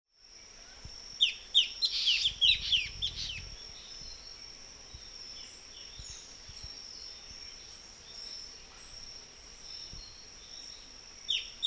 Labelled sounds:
Santa Marta Antbird (Drymophila hellmayri)
- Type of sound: song
- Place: Below RNA El Dorado, Sierra de Santa Marta, Magdalena, Colombia
- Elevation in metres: 1500
- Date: 2015-07-02 08:59
- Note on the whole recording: Same male as in XC263409, joined by female in duet for the first two song phrases of this cut